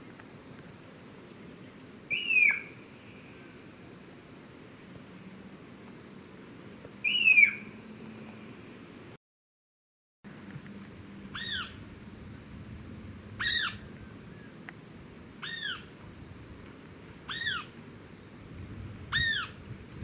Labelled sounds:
Ocellated Tapaculo (Acropternis orthonyx)
- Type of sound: song